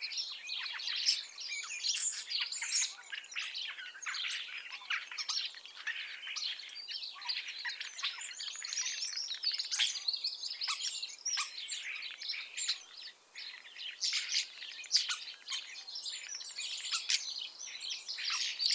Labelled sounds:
Common Starling (Sturnus vulgaris)
- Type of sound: song